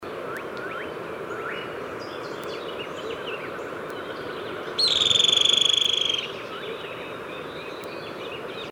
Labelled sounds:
Streak-headed Woodcreeper (Lepidocolaptes souleyetii)
- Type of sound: song
- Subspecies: souleyetii
- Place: Loja: Tambo Negro 10 km E Macará, Ecuador
- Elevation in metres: 650
- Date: 1991-02-05 06:35